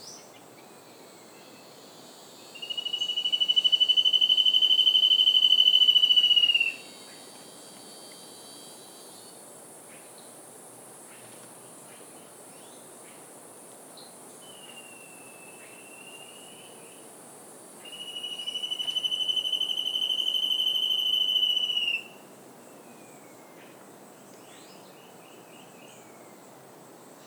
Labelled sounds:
Spot-backed Antshrike (Hypoedaleus guttatus)
- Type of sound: song